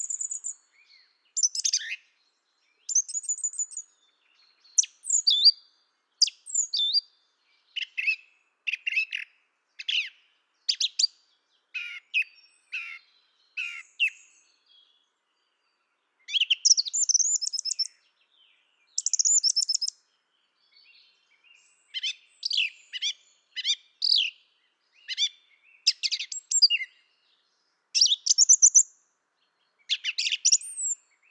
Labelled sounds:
Song Thrush (Turdus philomelos)
- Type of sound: song